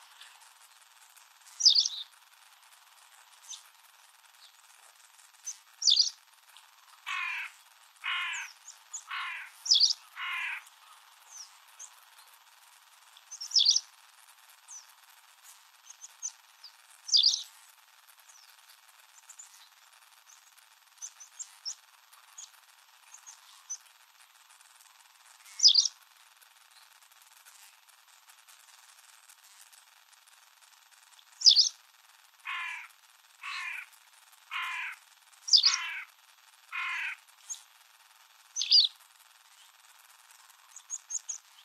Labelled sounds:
White Wagtail (Motacilla alba)